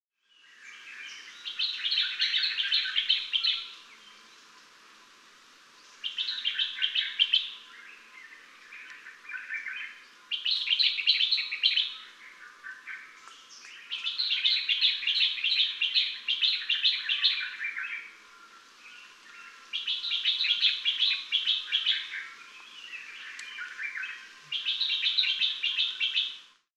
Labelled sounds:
Brown-headed Apalis (Apalis alticola)
- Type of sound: song
- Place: Escarpment road, Northern Province, Zambia
- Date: 2016-09-15 07:00